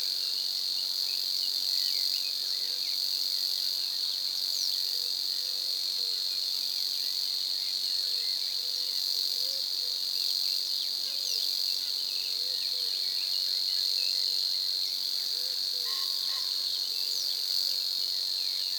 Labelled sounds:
Savi's Warbler (Locustella luscinioides)